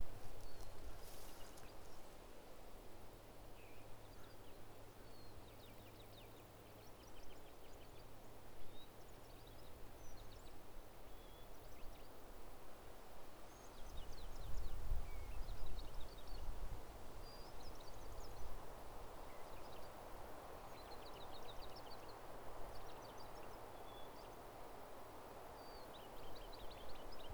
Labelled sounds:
Bachman's Sparrow (Peucaea aestivalis)
- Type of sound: song
- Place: Brinson, Decatur County, Georgia, United States
- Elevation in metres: 30
- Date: 2020-10-11 04:30
- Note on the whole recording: The sparrow was seen fluttering about the brushy understory of the pine forest, roughly 50m from the lake